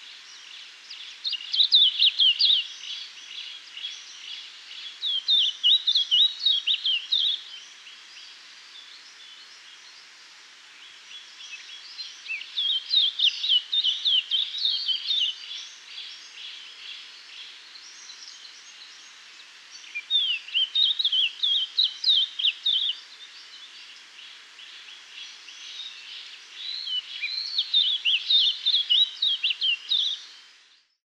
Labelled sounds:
Southern Yellow White-eye (Zosterops anderssoni)
- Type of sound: song